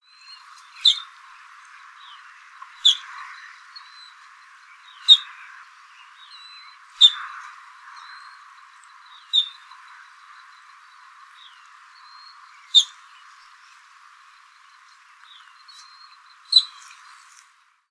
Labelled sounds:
Abert's Towhee (Melozone aberti)
- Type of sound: call
- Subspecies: dumeticola
- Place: Tonaquint Park, St. George, Washington County, Utah, United States
- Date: 2011-05-22 09:37
- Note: Heavy editing to reduce noise